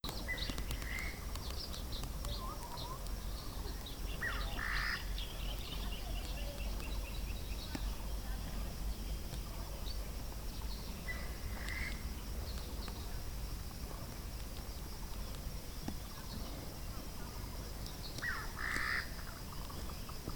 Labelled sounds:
Taiwan Bamboo Partridge (Bambusicola sonorivox)
- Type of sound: call
- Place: Huben, Linnei Township, Yunlin County, Taiwan
- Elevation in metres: 160
- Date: 2023-05-12 06:30